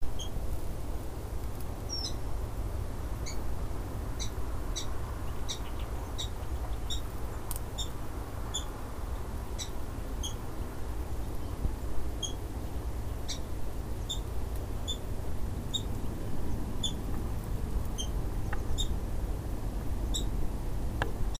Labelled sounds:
Water Rail (Rallus aquaticus)
- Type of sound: call
- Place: Guilers, Finistère, Bretagne, France
- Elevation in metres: 40
- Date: 2017-01-20 11:00